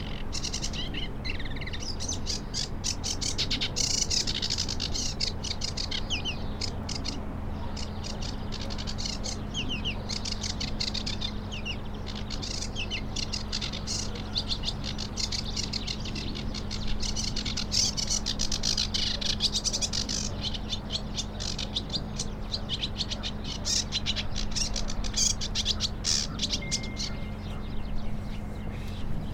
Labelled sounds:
Sedge Warbler (Acrocephalus schoenobaenus)
- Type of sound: song
- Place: Ladispoli, Città Metropolitana di Roma, Lazio, Italy
- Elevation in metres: 0
- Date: 2022-04-03 09:00